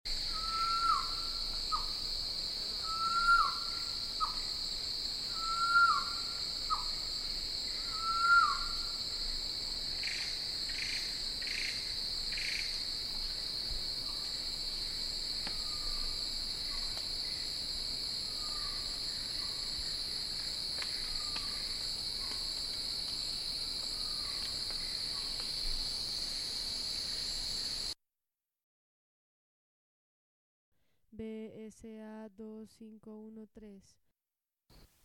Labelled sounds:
Pavonine Quetzal (Pharomachrus pavoninus)
- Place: PNN Chiribiquete, sararamano, Colombia
- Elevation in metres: 350
- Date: 2000-01-04